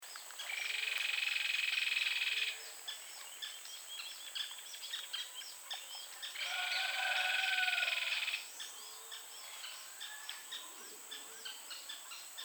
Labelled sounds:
Guianan Streaked Antwren (Myrmotherula surinamensis)
- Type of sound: song
- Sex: male
- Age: adult
- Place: Mucajaí, Roraima, Brazil
- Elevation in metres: 280
- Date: 2022-01-13 16:00